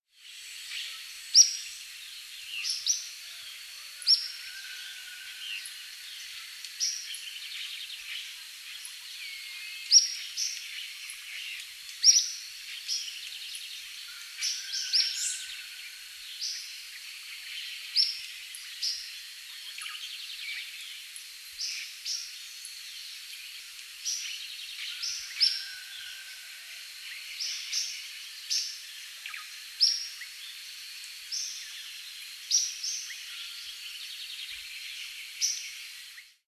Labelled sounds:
Olive-faced Flatbill (Tolmomyias viridiceps)